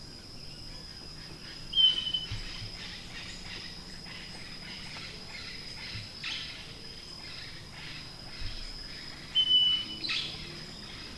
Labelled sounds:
Southern Nightingale-Wren (Microcerculus marginatus)
- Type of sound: song